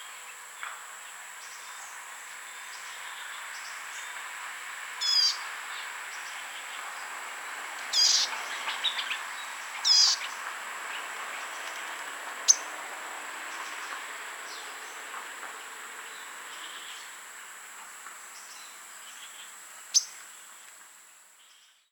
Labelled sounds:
Copper-throated Sunbird (Leptocoma calcostetha)
- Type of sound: call, song
- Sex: male
- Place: Sabah; Sepilok, Rainforest Discovery Centre (within 1km), Malaysia
- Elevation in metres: 10
- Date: 2017-12-24 12:42
- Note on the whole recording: Full gamut of vocalisations from the oft-recorded territory (or territories?) inhabiting the flower bushes just outside the RDC. Same individual as XC398698 - recording was interrupted several times by holiday traffic